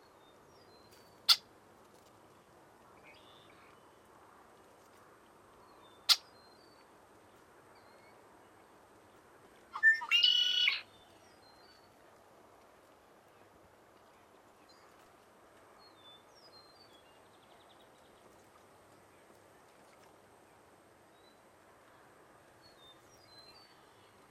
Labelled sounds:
Red-winged Blackbird (Agelaius phoeniceus)